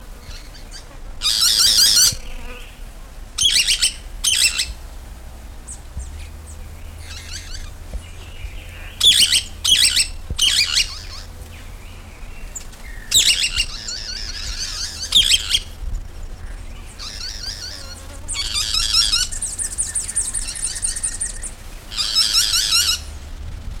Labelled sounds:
Boat-billed Flycatcher (Megarynchus pitangua)
- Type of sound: call
- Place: Castillos de Guayana area, Delta Amac, Venezuela
- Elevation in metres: 0
- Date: 1994-10-21 10:00
- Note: ID certainty 100%. (Archiv. tape 14 side B track 20 seq. A)